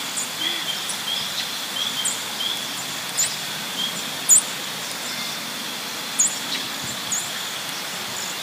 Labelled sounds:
Chipping Sparrow (Spizella passerina)
- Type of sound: flight call
- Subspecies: passerina
- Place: Croton Point Park, Croton-on-Hudson, Westchester County, New York, United States
- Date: 2014-10-18 6:47